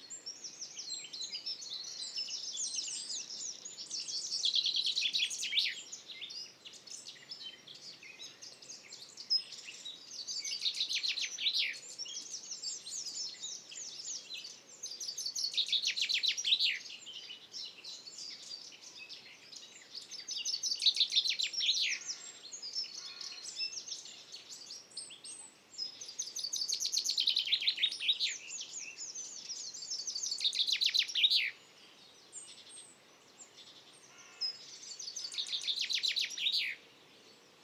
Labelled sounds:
Common Chaffinch (Fringilla coelebs)
- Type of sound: song